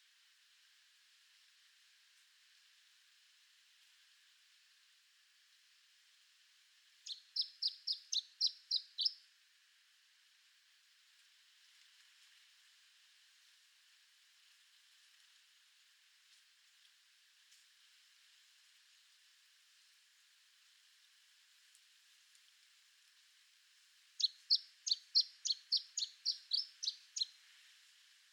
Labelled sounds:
Canary Islands Chiffchaff (Phylloscopus canariensis)
- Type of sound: song